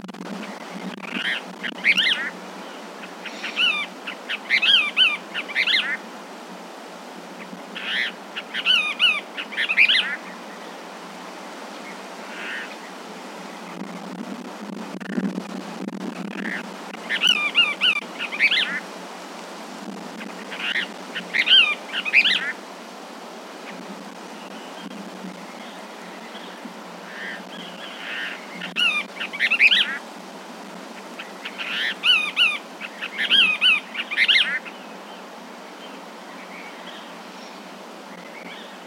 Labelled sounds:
Cassin's Kingbird (Tyrannus vociferans)
- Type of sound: song